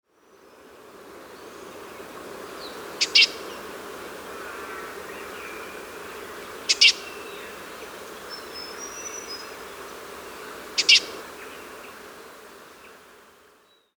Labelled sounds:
Satin Flycatcher (Myiagra cyanoleuca)
- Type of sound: call
- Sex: female
- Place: Forth, Devonport City Council, Tasmania, Australia
- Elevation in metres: 50
- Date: 2019-10-22 09:30